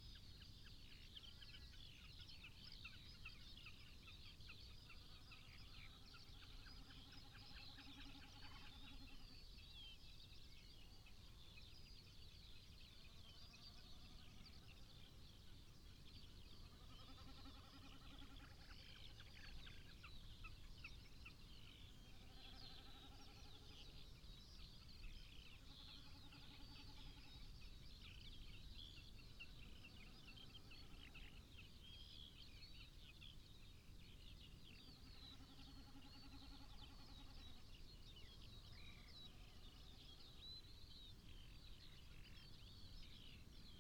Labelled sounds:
Common Snipe (Gallinago gallinago)